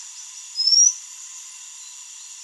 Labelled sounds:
Olive-backed Flowerpecker (Prionochilus olivaceus)
- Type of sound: call
- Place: PICOP, Bislig, Mindanao, Philippines
- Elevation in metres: 160
- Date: 2016-05-31 08:30